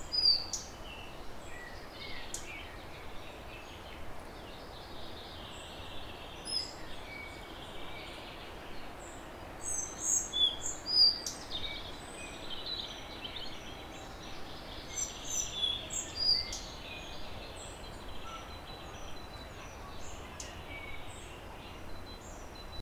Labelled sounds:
Collared Flycatcher (Ficedula albicollis)